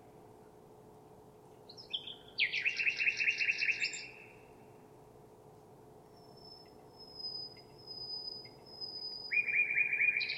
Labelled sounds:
Common Nightingale (Luscinia megarhynchos)
- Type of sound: song